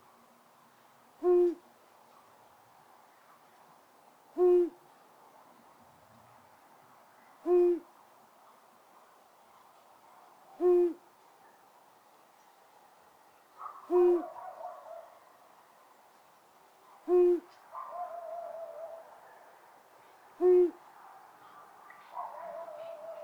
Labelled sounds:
Long-eared Owl (Asio otus)
- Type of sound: call